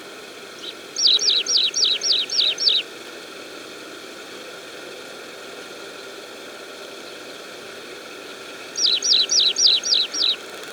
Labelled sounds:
Richard's Pipit (Anthus richardi)
- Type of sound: song
- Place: Torma Lake, Buryatia, Russian Federation
- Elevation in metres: 550
- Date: 2019-06-24 10:30